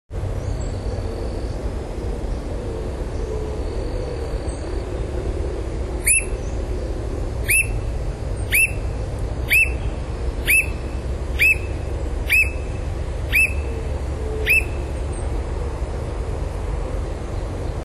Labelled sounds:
Squirrel Cuckoo (Piaya cayana)
- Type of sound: song
- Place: Salto, Salto, Uruguay
- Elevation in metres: 10
- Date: 2014-09-12 18:30